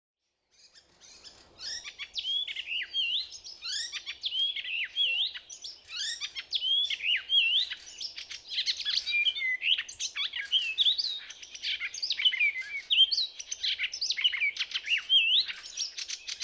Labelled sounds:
Icterine Warbler (Hippolais icterina)
- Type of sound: song
- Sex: male
- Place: Hosbjor, Ringsaker, County of Hedmark, Norway
- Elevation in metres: 150
- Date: 2015-07-03 08:00